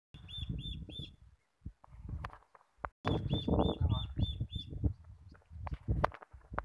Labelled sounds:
Gabar Goshawk (Micronisus gabar)
- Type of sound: call
- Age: juvenile
- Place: kwakilusu, oloitoktok, Kenya
- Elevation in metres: 1400
- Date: 2019-01-27 17:32